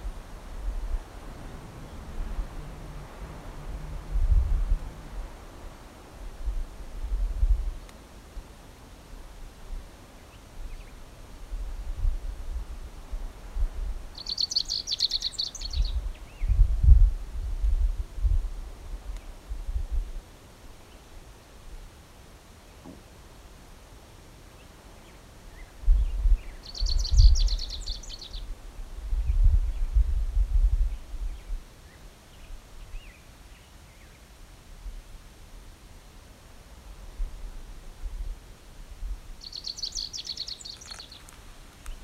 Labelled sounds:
Rufous-crowned Sparrow (Aimophila ruficeps)
- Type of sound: song